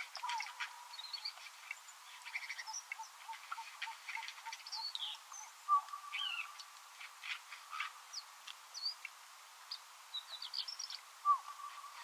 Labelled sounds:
Black Redstart (Phoenicurus ochruros)
- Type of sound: subsong